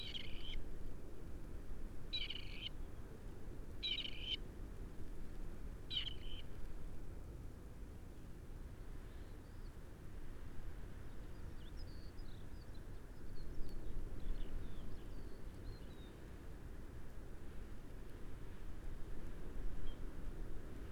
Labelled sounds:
Grey Partridge (Perdix perdix)
- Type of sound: call
- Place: Ryedale District (near West Lutton), North Yorkshire, England, United Kingdom
- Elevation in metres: 100
- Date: 2014-02-19 06:13